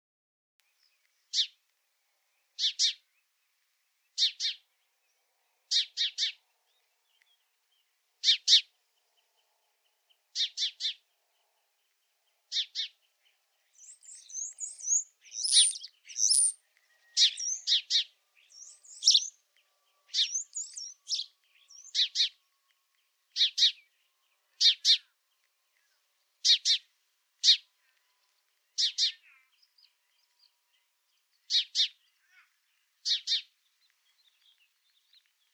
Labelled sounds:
House Sparrow (Passer domesticus)
- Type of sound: call
- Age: adult
- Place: Daviaud - Champ Fourny, France
- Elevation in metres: 0
- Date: 2023-04-21 08:50